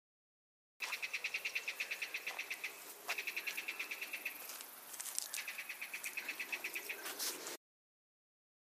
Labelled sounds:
Ringed Kingfisher (Megaceryle torquata)
- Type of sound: call
- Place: Guadalupe, Guadalupe, Nuevo León, Mexico
- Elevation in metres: 500
- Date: 2017-10-29 11:30